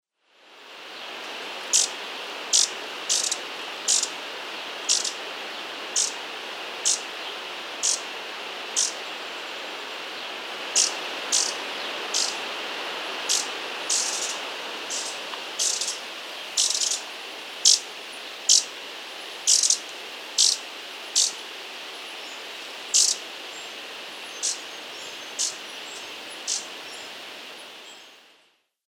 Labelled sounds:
Amethyst-throated Sunangel (Heliangelus amethysticollis)
- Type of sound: call
- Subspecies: laticlavius
- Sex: female
- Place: Morona-Santiago: mid Gualaceo-Limón road, Ecuador
- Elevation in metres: 2100